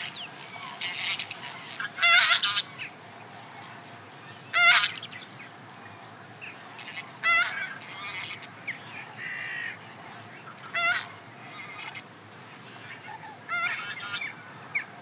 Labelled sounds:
Red-throated Pipit (Anthus cervinus)
- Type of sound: call